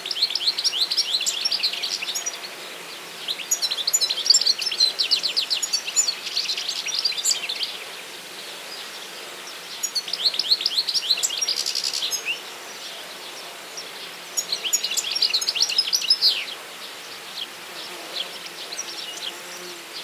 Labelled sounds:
European Goldfinch (Carduelis carduelis)
- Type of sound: song